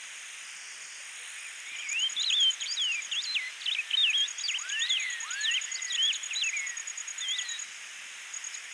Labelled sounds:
Wedge-tailed Grass Finch (Emberizoides herbicola)
- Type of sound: flight song
- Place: Rio dos Frades, Trancoso, Bahia, Brazil
- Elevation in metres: 5
- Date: 1997-09-19 11:56
- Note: DCB 180-17d, flight song in display